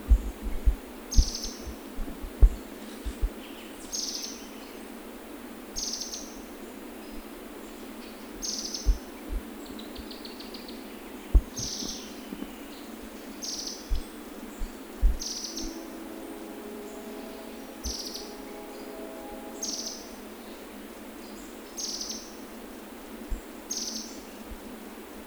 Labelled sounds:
White-crested Tyrannulet (Serpophaga subcristata)